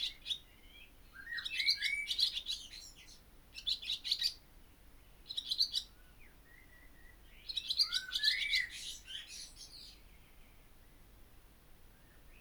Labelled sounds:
Barn Swallow (Hirundo rustica)
- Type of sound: song